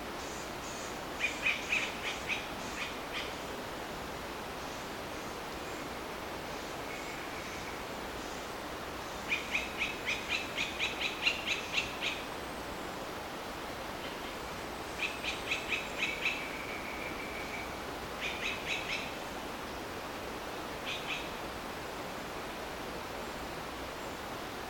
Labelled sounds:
Southern Mountain Cacique (Cacicus chrysonotus)